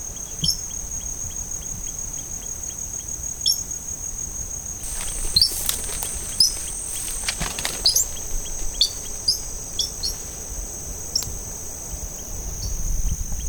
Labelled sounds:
Plumbeous Rail (Pardirallus sanguinolentus)
- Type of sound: alarm call, flight call, song
- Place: Laguna, Santa Catarina, Brazil
- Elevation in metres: 0
- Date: 2016-01-23 17:30